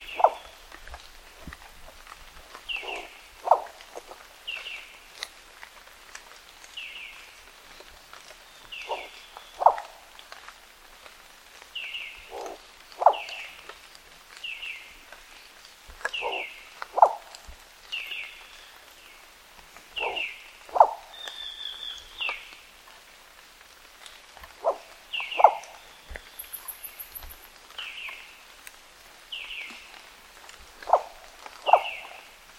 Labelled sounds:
Cinnabar Boobook (Ninox ios)
- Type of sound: song
- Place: Lore Lindu National Park, Sulawesi, Indonesia
- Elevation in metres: 1900
- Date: 2014-09-09 05:00